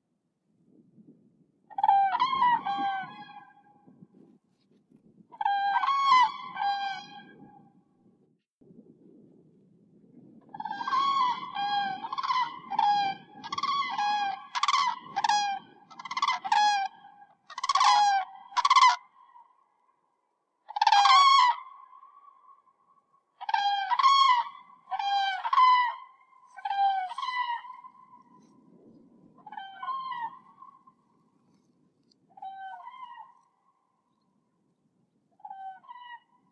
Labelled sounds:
Common Crane (Grus grus)